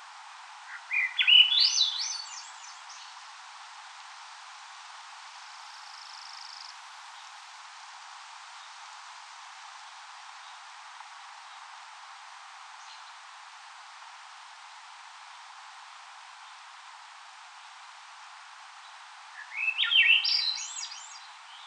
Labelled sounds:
Swainson's Thrush (Catharus ustulatus)
- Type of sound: song